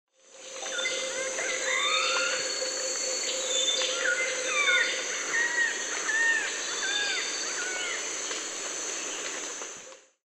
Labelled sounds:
Raffles's Malkoha (Rhinortha chlorophaea)
- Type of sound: call
- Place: Klias Forest Reserve, Sabah, Borneo, Malaysia
- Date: 2017-02-01 08:00